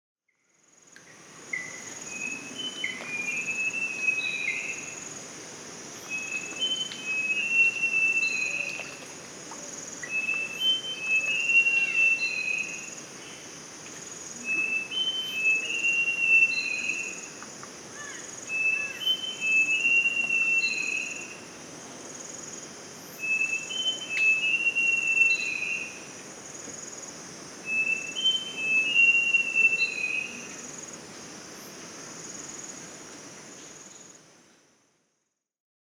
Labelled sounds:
Rusty Mouse-warbler (Origma murina)
- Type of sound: song
- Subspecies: capitalis
- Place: near Marandan Weser, Batanta, Indonesia
- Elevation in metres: 30
- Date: 2019-08-23 08:30